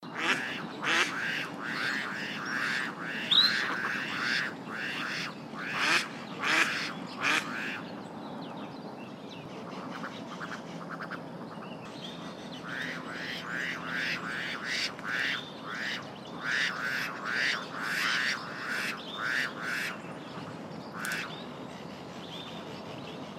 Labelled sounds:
Yellow-billed Duck (Anas undulata)
- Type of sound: call
- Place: Port Alfred, Western District, Eastern Cape, South Africa
- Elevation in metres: 20
- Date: 2017-07-04 04:30
- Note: Four ducks seen swimming on a small dam and calling in the late afternoon